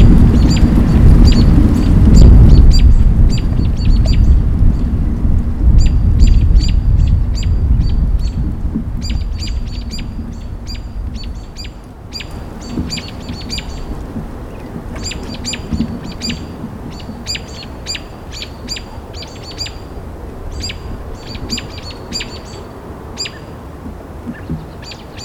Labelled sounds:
American Robin (Turdus migratorius)
- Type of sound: call